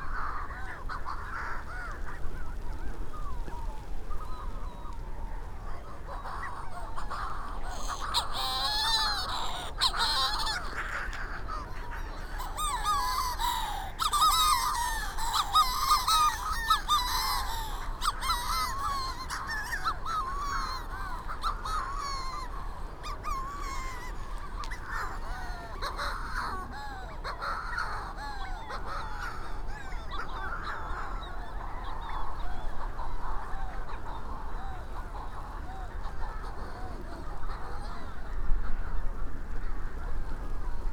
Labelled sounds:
Manx Shearwater (Puffinus puffinus)